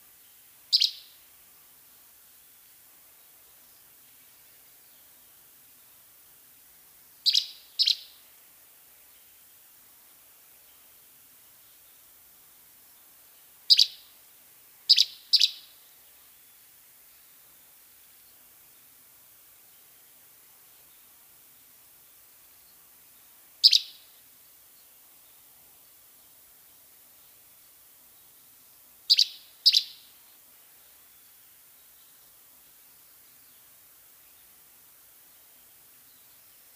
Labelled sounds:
American Grey Flycatcher (Empidonax wrightii)
- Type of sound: song